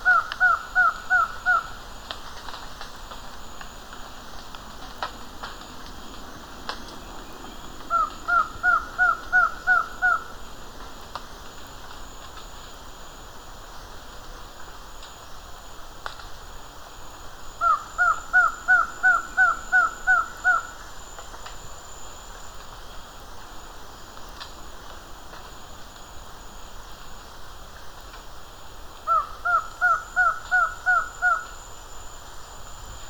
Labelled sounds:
White-shouldered Antshrike (Thamnophilus aethiops)
- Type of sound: song